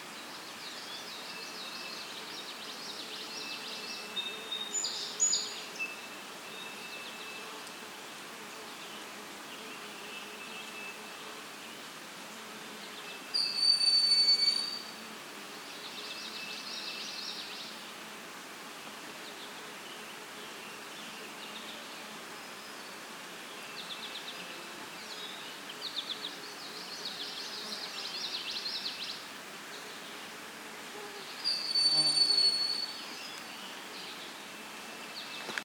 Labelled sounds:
Broad-winged Hawk (Buteo platypterus)
- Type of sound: call